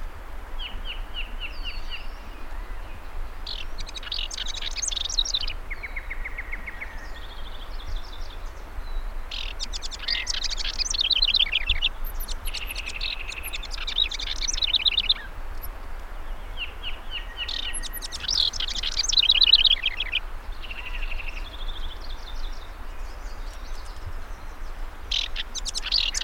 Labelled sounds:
House Wren (Troglodytes aedon)
- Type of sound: song